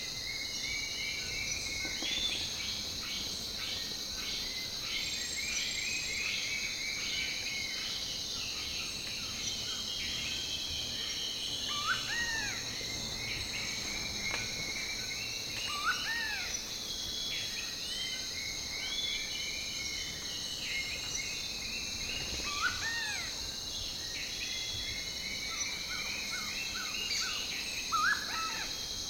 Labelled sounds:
Scaly-breasted Woodpecker (Celeus grammicus)
- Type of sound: song